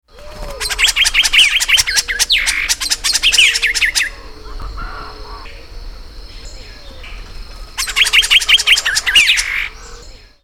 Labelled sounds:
Blue-grey Saltator (Saltator coerulescens)
- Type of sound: song
- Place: Region of Mutum River, Barão de Melgaço, MT, Brazil
- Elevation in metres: 130
- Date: 2004-08-05